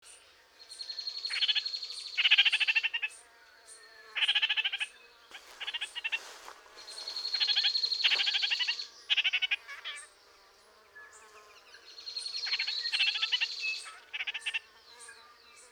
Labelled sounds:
Red-crowned Parakeet (Cyanoramphus novaezelandiae)
- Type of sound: song
- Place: Tiritiri Matangi Island, New Zealand
- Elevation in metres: 60
- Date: 2013-10-02 14:00